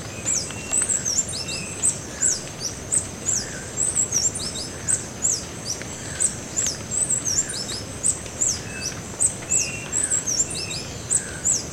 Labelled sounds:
Stripe-throated Hermit (Phaethornis striigularis)
- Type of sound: song